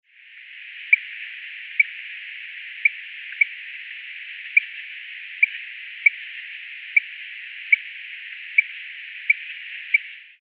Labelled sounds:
Fire-eyed Diucon (Pyrope pyrope)
- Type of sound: call
- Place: Argentina PN Lanin-Paso Tromen, Neuquen, Argentina
- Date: 2004-06-02